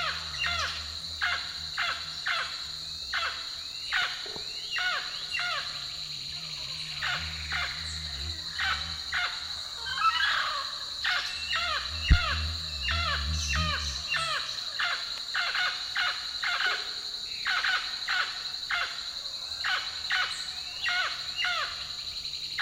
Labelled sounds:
Southern Mealy Amazon (Amazona farinosa)